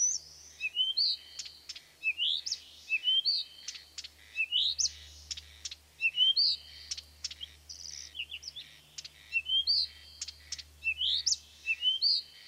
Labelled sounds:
Blyth's Reed Warbler (Acrocephalus dumetorum)
- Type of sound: song